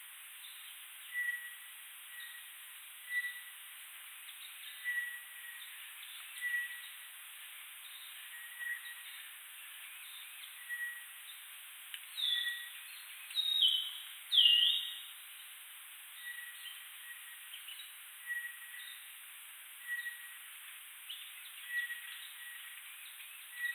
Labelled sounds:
Dark Batis (Batis crypta)
- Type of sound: call